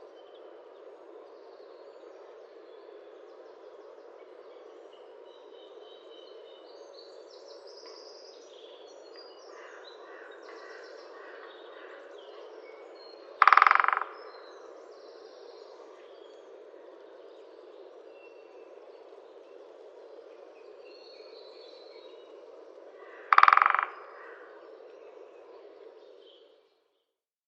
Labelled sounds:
Great Spotted Woodpecker (Dendrocopos major)
- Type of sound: drum